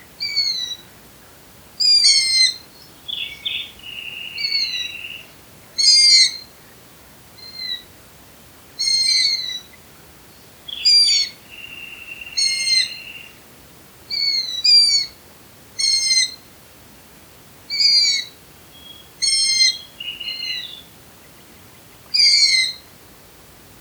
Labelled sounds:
Long-eared Owl (Asio otus)
- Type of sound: begging call